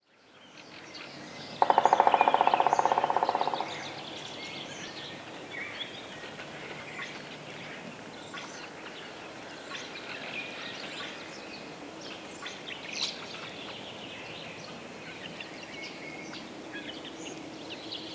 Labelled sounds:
Black Woodpecker (Dryocopus martius)
- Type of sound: drumming
- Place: Östersundom, Helsinki, Uusimaa, Finland
- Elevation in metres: 0
- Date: 2021-04-18 08:25
- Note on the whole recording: Intervals between drummings about 30 sec